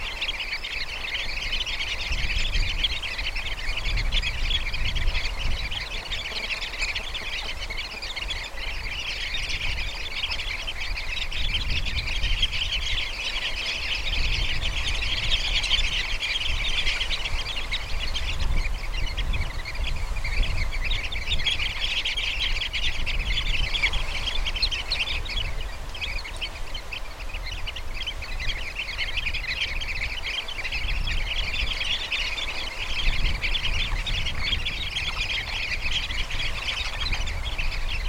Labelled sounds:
Sanderling (Calidris alba)
- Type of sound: call